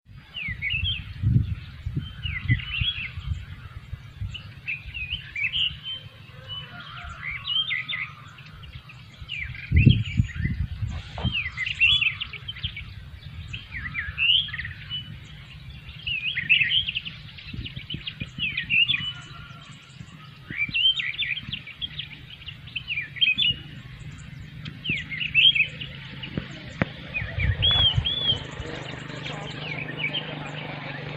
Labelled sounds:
Cape Robin-Chat (Cossypha caffra)
- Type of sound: song
- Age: adult
- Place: Loitokitok forest near the outward bound school, Kenya
- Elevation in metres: 1800
- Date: 2021-10-04 9:16
- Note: near the road